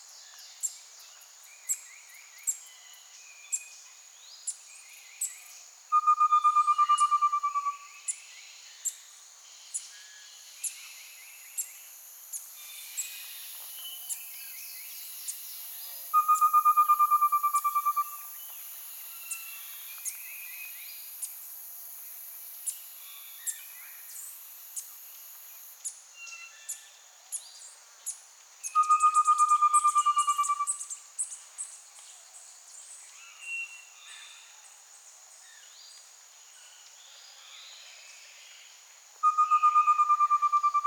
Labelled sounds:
Amazonian Pygmy Owl (Glaucidium hardyi)
- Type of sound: song